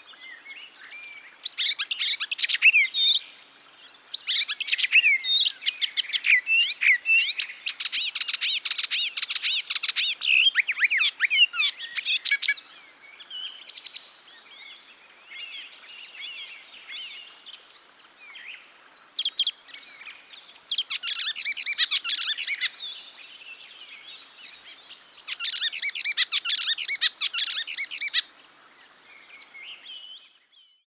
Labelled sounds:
Icterine Warbler (Hippolais icterina)
- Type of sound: song